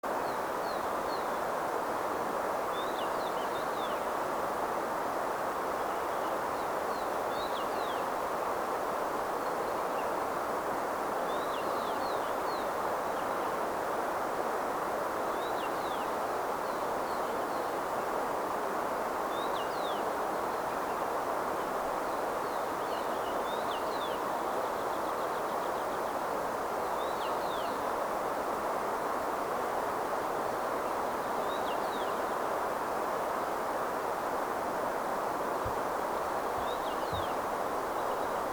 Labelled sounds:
Willow Tit (Poecile montanus)
- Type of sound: song
- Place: Momskiy Natsional'nyy Ulus, Sakha Republic, Russian Federation
- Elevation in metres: 420
- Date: 2021-06-16 22:00